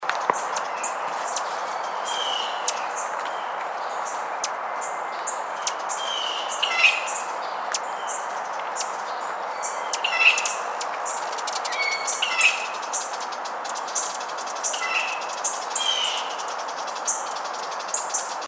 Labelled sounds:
Rufous Hummingbird (Selasphorus rufus)
- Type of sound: call
- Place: Baton Rouge, East B. R. Parish, LA, United States
- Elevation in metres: 20
- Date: 2012-01-18 10:15
- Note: A first-year male-plumaged bird that has been present for about a month at this site, using feeders. He was perched about 4m up in exotic bamboo after having visited a feeder. In vicinity of a group of birds scolding a cat. At end, he flew past towards the cat